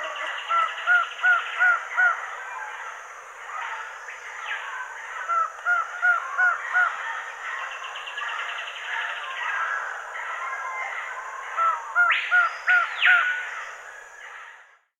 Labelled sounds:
White-shouldered Antshrike (Thamnophilus aethiops)
- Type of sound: song